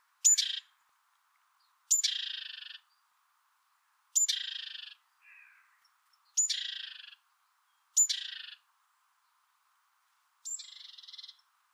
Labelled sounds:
Great Tit (Parus major)
- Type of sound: call
- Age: adult
- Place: Landkreis Dahme-Spreewald (near Heidesee), Brandenburg, Germany
- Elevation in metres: 40
- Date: 2023-03-03 07:31